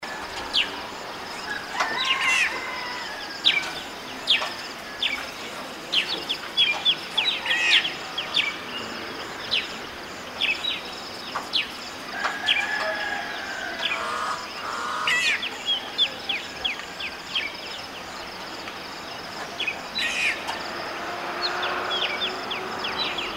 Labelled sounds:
Northern Grey-headed Sparrow (Passer griseus)
- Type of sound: call
- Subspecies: griseus
- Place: Capitol Residence Hotel, Buea, Cameroon
- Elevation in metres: 800
- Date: 2012-03-27